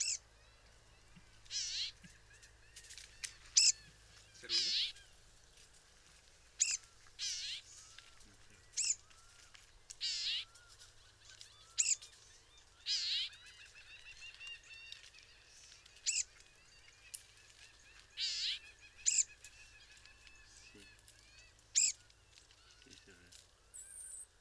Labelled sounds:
Blue-grey Gnatcatcher (Polioptila caerulea)